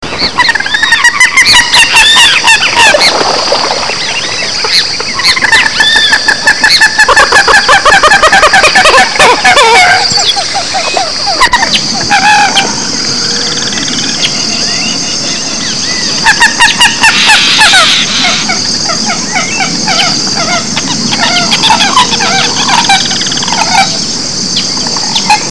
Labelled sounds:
Common Gallinule (Gallinula galeata)
- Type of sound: song
- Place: Reserva Ecológica de Guapiaçu, RJ, Brazil
- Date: 2007-09-05 8:40